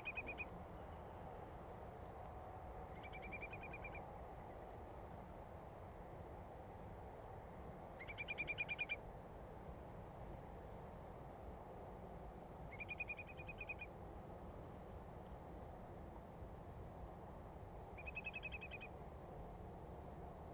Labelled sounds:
Eurasian Whimbrel (Numenius phaeopus)
- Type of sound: flight call